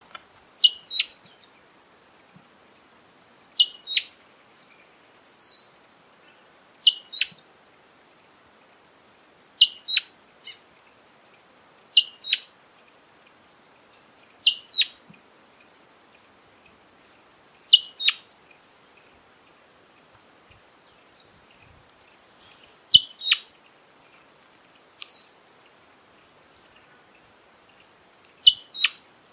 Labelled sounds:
Rusty-backed Antwren (Formicivora rufa)
- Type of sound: call
- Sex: male
- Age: adult
- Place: Santa Rita do Novo Destino, Goiás, Chácara Jayrson, Brazil
- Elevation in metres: 500
- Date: 2021-01-31 9:13